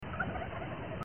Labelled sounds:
Wild Turkey (Meleagris gallopavo)
- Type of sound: song
- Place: Santiago, Santiago, Nuevo León, Mexico
- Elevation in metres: 600
- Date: 2021-03-23 07:30